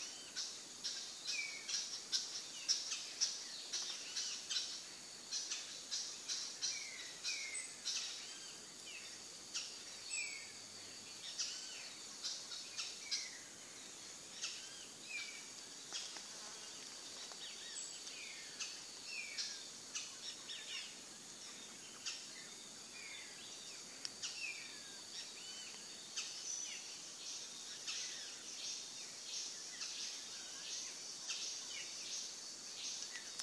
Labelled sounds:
Crane Hawk (Geranospiza caerulescens)
- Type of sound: call